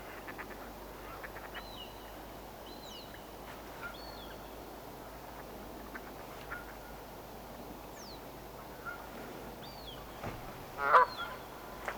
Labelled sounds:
Western Marsh Harrier (Circus aeruginosus)
- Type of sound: call
- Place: RSPB Otmoor -- Second Screen, Oxfordshire, England, United Kingdom
- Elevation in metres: 60
- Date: 2021-12-11 8:00